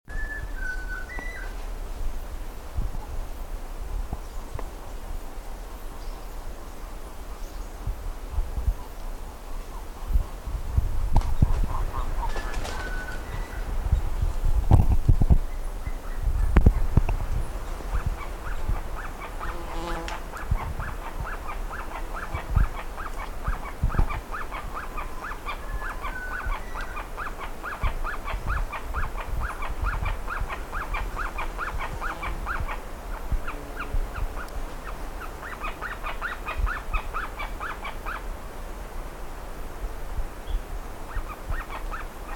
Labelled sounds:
Chestnut-crowned Antpitta (Grallaria ruficapilla)